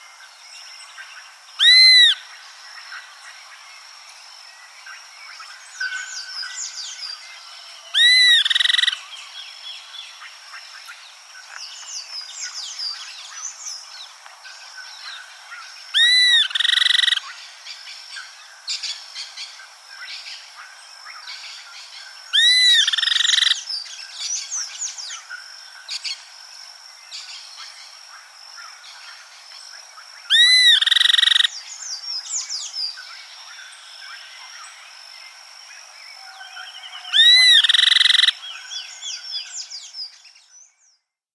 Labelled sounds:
Cliff Flycatcher (Hirundinea ferruginea)
- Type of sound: call
- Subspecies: bellicosa
- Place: Perequê - Angra dos Reis - RJ, Brazil
- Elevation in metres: 10
- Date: 2016-08-31 12:00